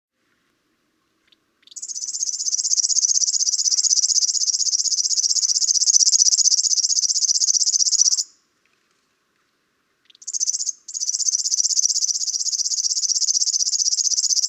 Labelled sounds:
River Warbler (Locustella fluviatilis)
- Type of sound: song
- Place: Binneberg, Östen Västergötland, Sweden
- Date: 2009-06-09